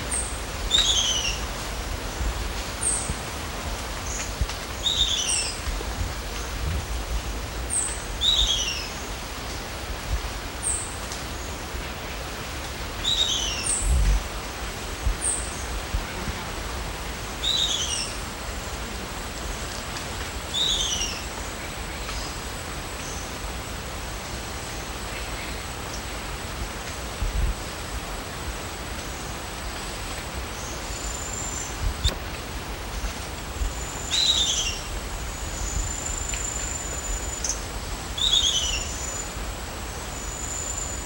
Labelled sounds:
Scaled Antbird (Drymophila squamata)
- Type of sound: song